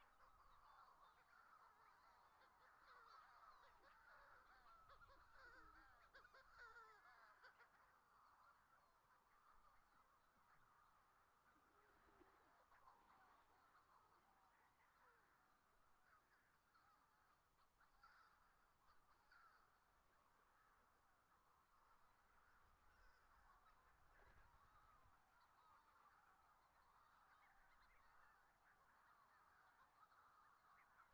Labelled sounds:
Manx Shearwater (Puffinus puffinus)